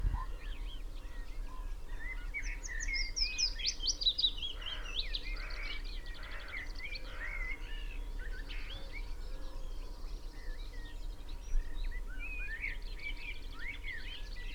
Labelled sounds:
Willow Warbler (Phylloscopus trochilus)
- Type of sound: song
- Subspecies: trochilus
- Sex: male
- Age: adult
- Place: Ryedale District (near Helperthorpe), North Yorkshire, England, United Kingdom
- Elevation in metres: 80
- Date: 0020-04-19 05:05
- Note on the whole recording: Willow warbler song ... xlr mics in SASS to Zoom H5 ... not filtered ... background noise ... SASS wedged in crook of tree ... taken from extended recording